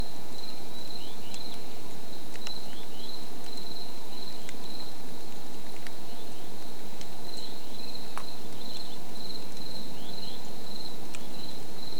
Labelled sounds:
Common Redstart (Phoenicurus phoenicurus)
- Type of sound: nocturnal flight call
- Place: Beaumont-lès-Valence, Drôme, Auvergne-Rhône-Alpes, France
- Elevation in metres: 150
- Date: 2020-04-21 03:12
- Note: No filters, certainly night migration - SM4 - Sounds normally spaced 5 seconds apart, two ascending notes repeated several times (in the background: orthoptera and nightingale)